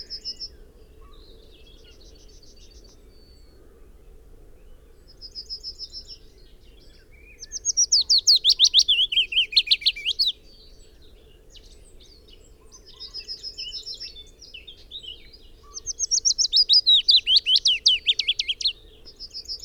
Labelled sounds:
Willow Warbler (Phylloscopus trochilus)
- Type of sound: song